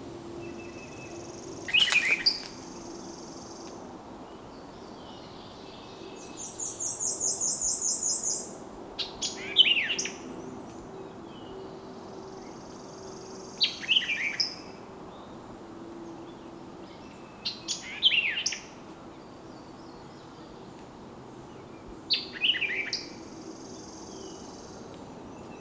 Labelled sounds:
White-eyed Vireo (Vireo griseus)
- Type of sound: song